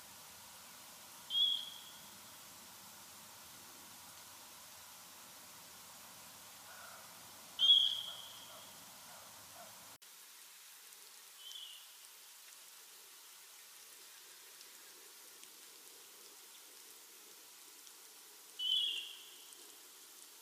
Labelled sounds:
Water Rail (Rallus aquaticus)
- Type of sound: nocturnal flight call
- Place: Natuurcamping Het Nationale Park De Hoge Veluwe (near Hoenderloo), Apeldoorn, Gelderland, Netherlands
- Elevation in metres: 60
- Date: 2022-06-04 02:30
- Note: In a wooded environment dotted with rather dry open areas